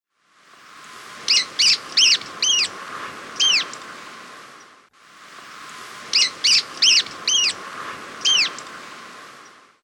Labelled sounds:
Stout-billed Cinclodes (Cinclodes excelsior)
- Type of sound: flight call
- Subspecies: excelsior
- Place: Cotopaxi: Laguna de Limpiopungo, Ecuador
- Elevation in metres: 3850